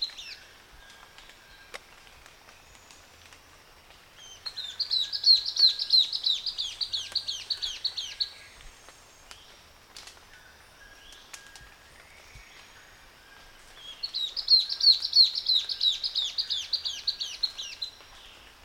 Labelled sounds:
Spot-backed Antbird (Hylophylax naevius)
- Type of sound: song